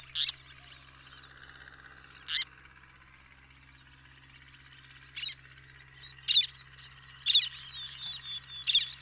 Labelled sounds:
Least Tern (Sternula antillarum)
- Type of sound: alarm call, flight call
- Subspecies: browni
- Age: adult
- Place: Salina, Sinaloa, Mexico
- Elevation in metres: 0
- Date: 2020-06-27 08:00